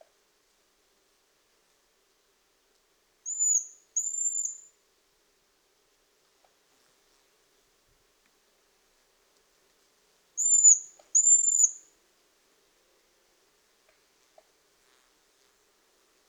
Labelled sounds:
Eurasian Pygmy Owl (Glaucidium passerinum)